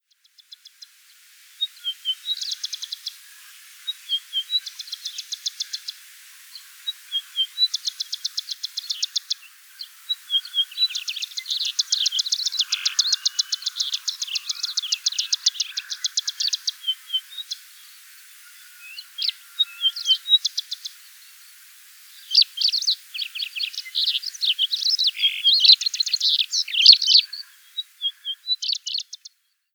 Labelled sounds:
Cloud Cisticola (Cisticola textrix)
- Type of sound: song
- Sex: male
- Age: adult
- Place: City of Matlosana, Southern DC, North West, South Africa
- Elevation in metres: 1500
- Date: 2019-11-15 09:00
- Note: Calling above extended grass veld